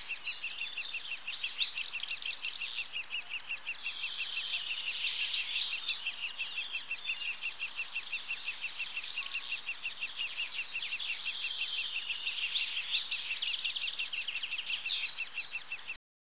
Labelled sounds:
Great Spotted Woodpecker (Dendrocopos major)
- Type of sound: begging call